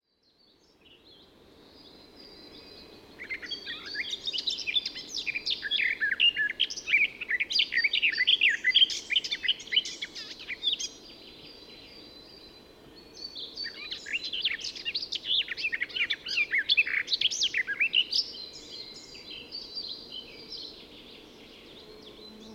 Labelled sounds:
Garden Warbler (Sylvia borin)
- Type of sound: song
- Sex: male
- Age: adult
- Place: Alhagen våtmark, Nynäshamn, Södermanland, Sweden
- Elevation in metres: 20
- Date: 2023-06-03 09:30
- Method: in the hand